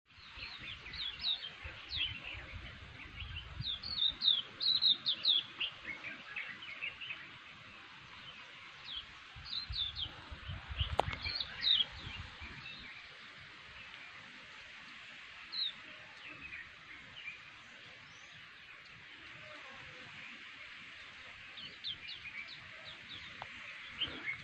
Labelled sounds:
Pale White-eye (Zosterops flavilateralis)
- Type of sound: flight call, song
- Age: adult
- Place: Mandegee farm, oloitoktok, Kenya
- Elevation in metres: 1500
- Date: 2021-01-21 15:13